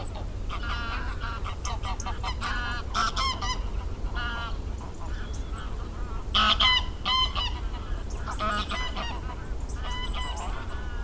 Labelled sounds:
Greylag Goose (Anser anser)
- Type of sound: flight call
- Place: Strandcamping Groede, camping in Zeeland direct aan zee (near Groede), Sluis, Zeeland, Netherlands
- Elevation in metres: 0
- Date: 2020-10-18 08:47